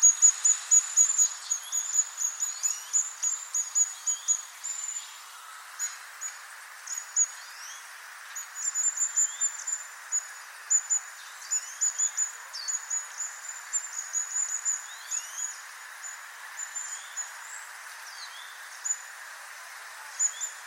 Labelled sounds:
Common Firecrest (Regulus ignicapilla)
- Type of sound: call
- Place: Praça das Fontainhas, São Vicente (near Braga), Braga, Braga, Portugal
- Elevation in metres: 190
- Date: 0202-05-28 15:27